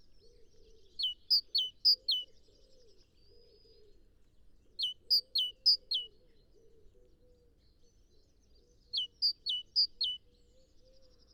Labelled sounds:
Great Tit (Parus major)
- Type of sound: song